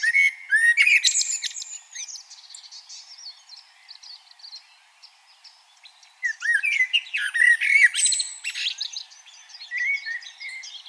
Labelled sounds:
Common Blackbird (Turdus merula)
- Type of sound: song